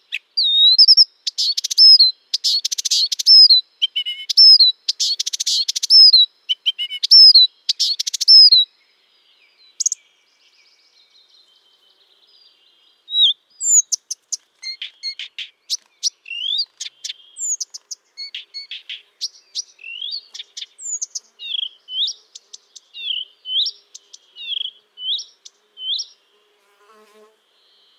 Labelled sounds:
Blyth's Reed Warbler (Acrocephalus dumetorum)
- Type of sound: song